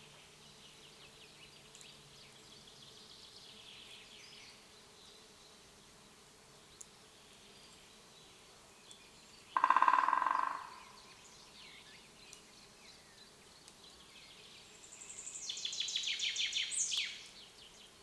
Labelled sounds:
Great Spotted Woodpecker (Dendrocopos major)
- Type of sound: drumming